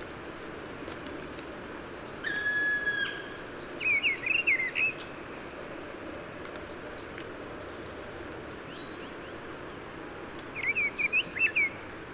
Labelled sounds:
Mistle Thrush (Turdus viscivorus)
- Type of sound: song